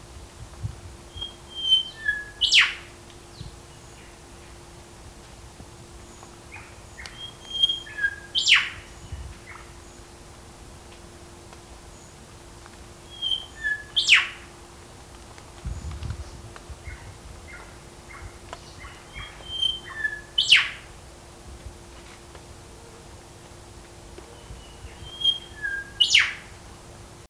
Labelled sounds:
Tongan Whistler (Pachycephala jacquinoti)
- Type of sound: song